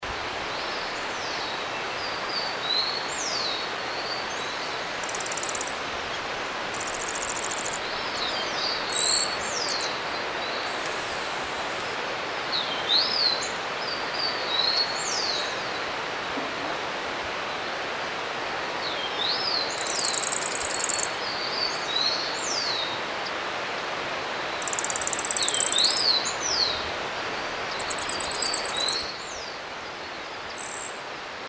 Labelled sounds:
Yellow-faced Grassquit (Tiaris olivaceus)
- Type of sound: song
- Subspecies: pusillus
- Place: El Pelicano Lodge, Perez Zeledon, Costa Rica
- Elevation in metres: 1200
- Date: 2012-07-07